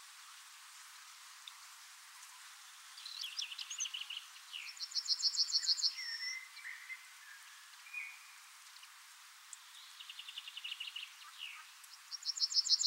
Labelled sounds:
Yellowhammer (Emberiza citrinella)
- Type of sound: song